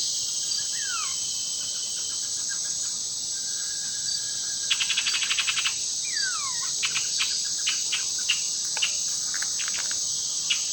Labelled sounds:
Fasciated Antshrike (Cymbilaimus lineatus)